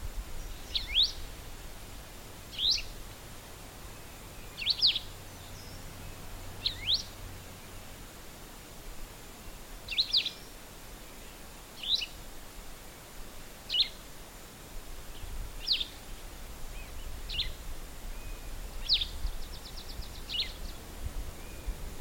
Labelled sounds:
Plumbeous Vireo (Vireo plumbeus)
- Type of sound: song
- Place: San Rafael del Norte, Nicaragua
- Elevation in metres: 1300
- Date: 2015-06-07 09:30